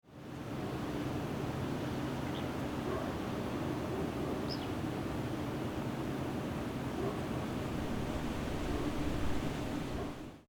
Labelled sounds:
Eurasian Skylark (Alauda arvensis)
- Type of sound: flight call, nocturnal flight call
- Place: Loo, Jõelähtme Parish, Harju maakond, Estonia
- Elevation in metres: 40
- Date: 2019-10-14 21:27